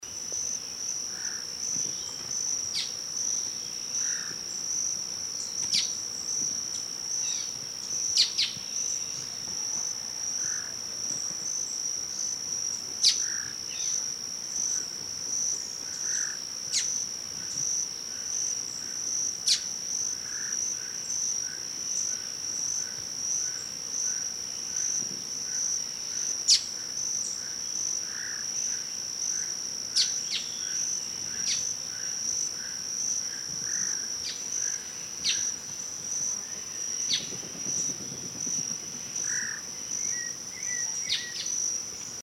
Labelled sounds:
Crimson-backed Tanager (Ramphocelus dimidiatus)
- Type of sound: call
- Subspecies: dimidiatus
- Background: Turdus leucomelas (call)
- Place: Magdalena: San Lorenzo ridge, Sierra Nevada de Santa Marta, Colombia
- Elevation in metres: 1200
- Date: 2007-02-23 17:25
- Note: Edge of clearing in humid forest with coffee. Krabbe (2008) cut 2. Tape reference: A 42-48